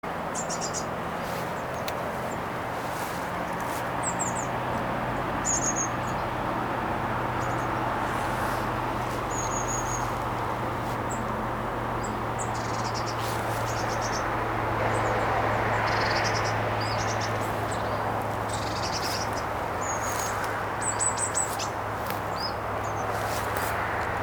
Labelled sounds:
Eurasian Blue Tit (Cyanistes caeruleus)
- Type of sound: call, flight call
- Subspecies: satunini
- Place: Elbrusskiy rayon, Kabardino-Balkarskaya Republits, Russian Federation
- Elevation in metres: 900
- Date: 2016-10-11 07:00